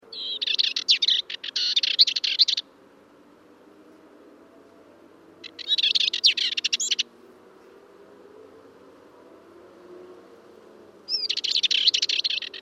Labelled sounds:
Dartford Warbler (Curruca undata)
- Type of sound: song
- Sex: male
- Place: L'Anoia (near Montserrat Parc), Barcelona, Catalunya, Spain
- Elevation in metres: 600
- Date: 2017-04-02 13:30